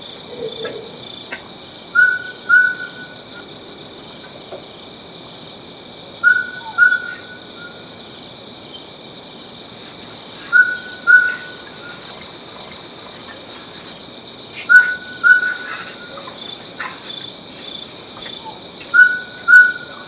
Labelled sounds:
Mountain Scops Owl (Otus spilocephalus)
- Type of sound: call
- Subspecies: spilocephalus
- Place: Agamlok, East Sikkim, India
- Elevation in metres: 2100
- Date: 2019-09-30 22:12
- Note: same as XC549594